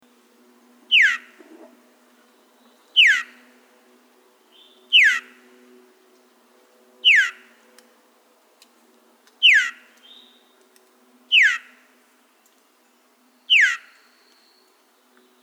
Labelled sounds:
Veery (Catharus fuscescens)
- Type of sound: call
- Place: Lancy Brook Wetlands Brookline / Mason, Hillsborough County, New Hampshire, United States
- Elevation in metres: 110
- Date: 2019-06-26 09:30